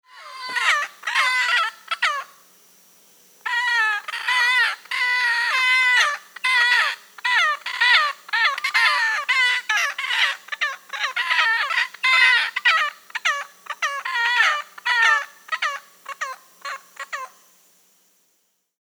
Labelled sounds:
Red-throated Caracara (Ibycter americanus)
- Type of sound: duet
- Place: Manaus, Amazonas, Brazil
- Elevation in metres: 90
- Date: 2021-03-21 09:10